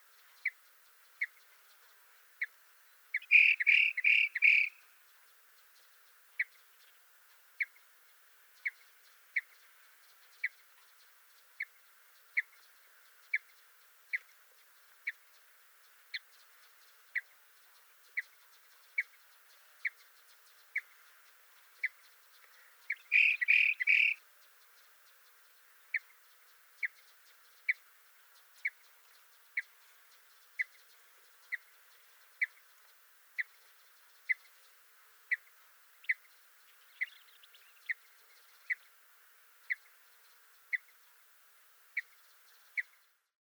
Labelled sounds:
Western Meadowlark (Sturnella neglecta)
- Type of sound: call